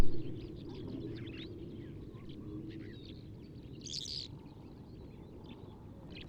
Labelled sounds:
Bimaculated Lark (Melanocorypha bimaculata)
- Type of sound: flight call
- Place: Dubai, United Arab Emirates
- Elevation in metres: 100
- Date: 2023-10-25 08:30